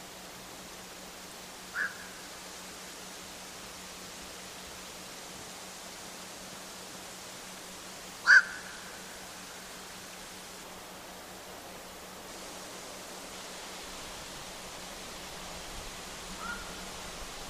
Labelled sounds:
Black-crowned Night Heron (Nycticorax nycticorax)
- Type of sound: nocturnal flight call
- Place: Arrondissement de Mende (near Nasbinals), Lozère, Occitanie, France
- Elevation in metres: 1200
- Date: 2021-07-17 05:30
- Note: 21 s between the first and the second call and 45 s between the second and the third call